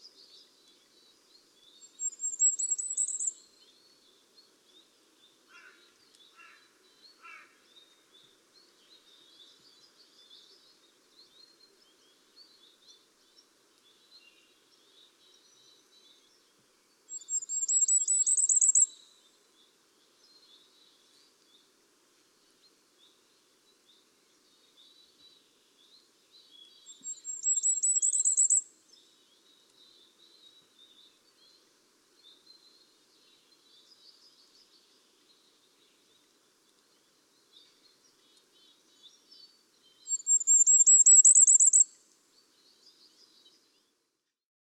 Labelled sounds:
Common Firecrest (Regulus ignicapilla)
- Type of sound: song